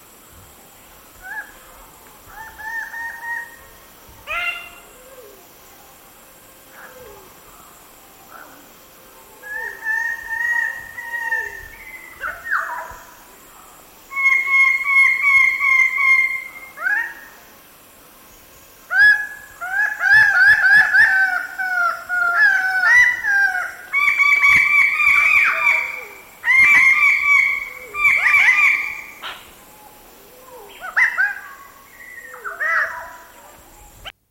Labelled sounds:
Lesser Bird-of-paradise (Paradisaea minor)
- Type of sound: song